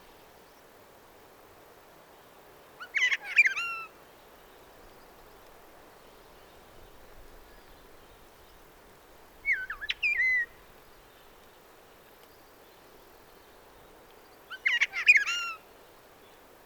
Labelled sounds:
Red-winged Starling (Onychognathus morio)
- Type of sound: song